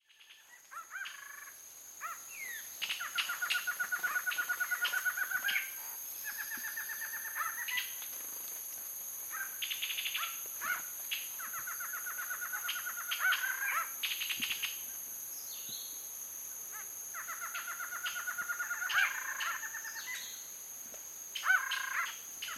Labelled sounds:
Black-crowned Antshrike (Thamnophilus atrinucha)
- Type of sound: song
- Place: Panama Rainforest Discovery Centre, Panama
- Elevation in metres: 70
- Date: 2018-07-09 15:00
- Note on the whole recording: Several males and one female close to trail; display and chasing observed at close range